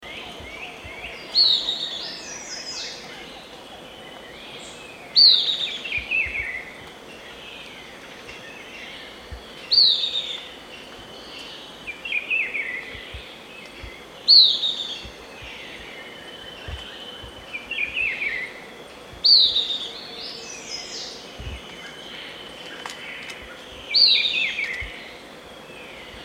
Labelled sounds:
Euler's Flycatcher (Lathrotriccus euleri)
- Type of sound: call
- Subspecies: bolivianus
- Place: Parauapebas, State of Pará, Brazil
- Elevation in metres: 600
- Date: 2020-10-29 07:00